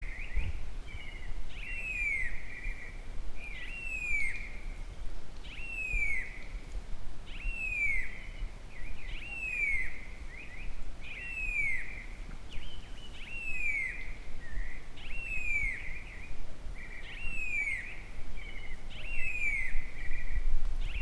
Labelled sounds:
Chestnut-sided Shrike-Vireo (Vireolanius melitophrys)
- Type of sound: song
- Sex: male
- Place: Omiltemi, Guerrero, Mexico
- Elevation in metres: 2500
- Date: 2013-05-13 10:00